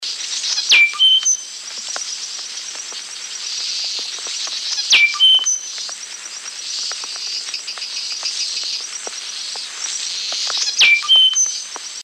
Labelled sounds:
White-bellied Thicket Fantail (Rhipidura leucothorax)
- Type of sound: song
- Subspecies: leucothorax
- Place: Madang Province, Papua New Guinea
- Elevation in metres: 50
- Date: 1990-07-03 07:00